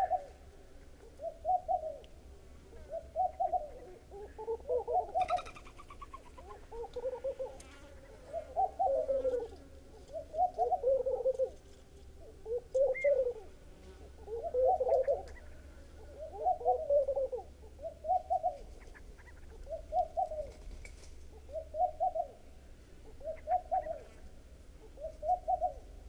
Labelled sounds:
Laughing Dove (Spilopelia senegalensis)
- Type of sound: song